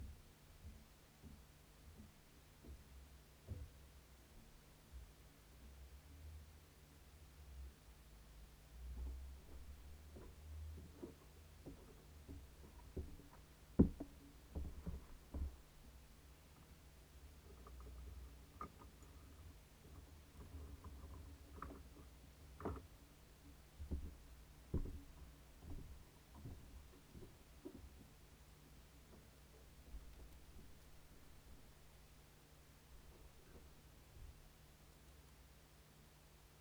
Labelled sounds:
Gravel Grasshopper (Chorthippus pullus)
- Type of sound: calling song
- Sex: male
- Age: adult
- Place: Bolzano, TA, Melago, Valle Lunga, 15VIII2010, Italy
- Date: 2010-09-03 17:40
- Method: studio recording